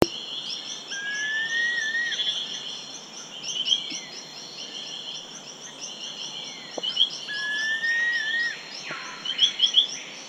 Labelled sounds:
Rufous-tailed Flatbill (Ramphotrigon ruficauda)
- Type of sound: song
- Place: Cujubim, Rondônia, Brazil
- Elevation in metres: 110
- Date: 2014-11-08 07:00
- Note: FCF1220 - Fonoteca Casa da Floresta